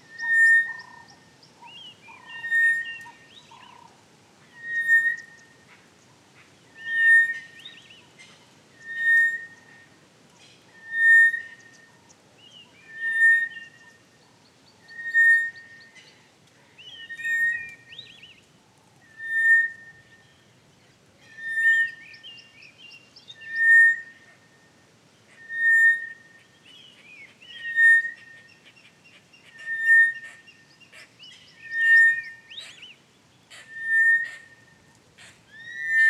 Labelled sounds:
Tropical Boubou (Laniarius major)
- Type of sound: song